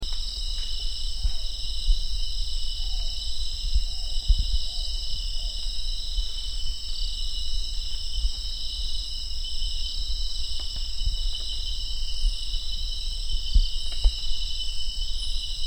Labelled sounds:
Sjöstedt's Barred Owlet (Glaucidium sjostedti)
- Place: Nhuca (near Chimongo), Buco Zau, Cabinda, Angola
- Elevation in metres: 100
- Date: 2023-06-07 05:00
- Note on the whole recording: First record of Sjostedt's Barred Owlet for Angola. Associated with the following publication: Mills MSL, Ferreira R, Vaz Pinto P. 2023. Twenty-three new bird species for Angola, including Mayombe National Park in Cabinda Province, and other noteworthy records. Ostrich 2023: 1-8